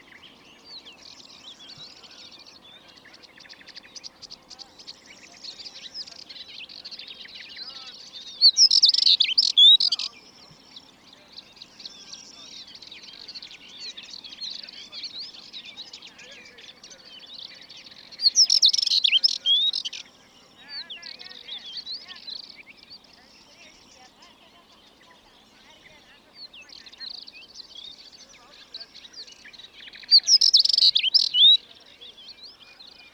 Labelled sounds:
Spectacled Warbler (Curruca conspicillata)
- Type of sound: song